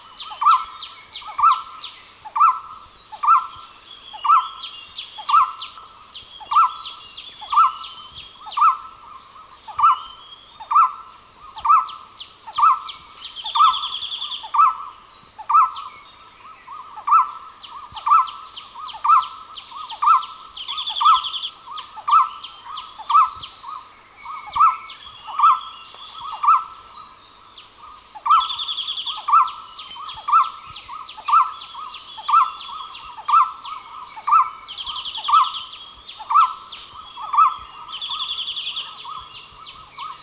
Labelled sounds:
Golden-throated Barbet (Psilopogon franklinii)
- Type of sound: song
- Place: Doi Inthanon National Park, KM 37.5, Thailand
- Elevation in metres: 1700
- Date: 1986-01-26 08:00
- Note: Edge of tall primary forest along Mae Chaem Road